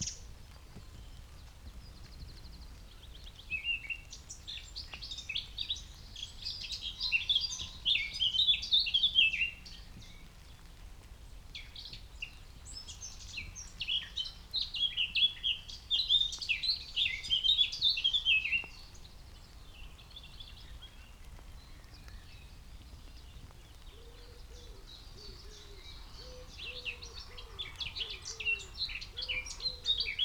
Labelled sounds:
Eurasian Blackcap (Sylvia atricapilla)
- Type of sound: song